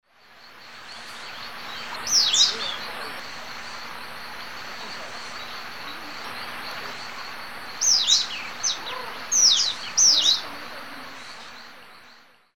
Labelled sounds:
Greenish Elaenia (Myiopagis viridicata)
- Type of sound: call, interaction calls
- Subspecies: implacens
- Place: Guayas: Cerro Blanco, Ecuador
- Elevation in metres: 50